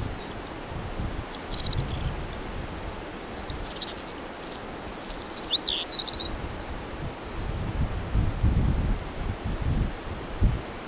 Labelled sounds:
Black Redstart (Phoenicurus ochruros)
- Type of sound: song